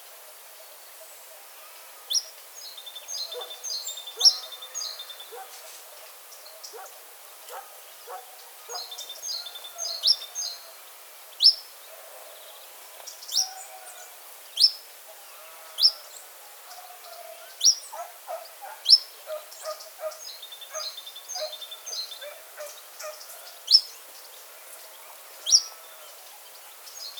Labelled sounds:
Common Chiffchaff (Phylloscopus collybita)
- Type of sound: call
- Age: adult
- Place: Ervedal, Avis, Portalegre, Portugal
- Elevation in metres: 200
- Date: 2023-12-10 11:00
- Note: Another bird sviii calling while feeding around on fruit trees Editing: High-pass filter